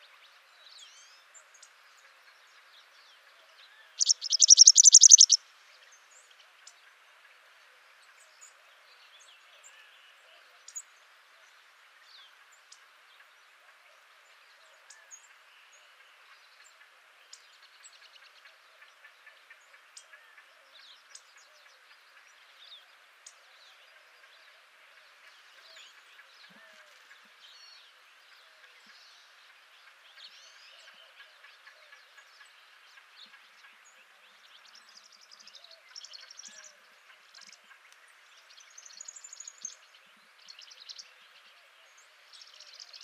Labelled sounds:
Chipping Sparrow (Spizella passerina)
- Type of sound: subsong